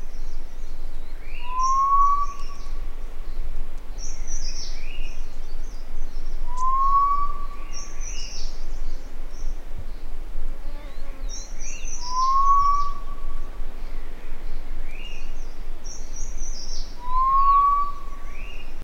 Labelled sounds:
Hill Partridge (Arborophila torqueola)
- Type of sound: call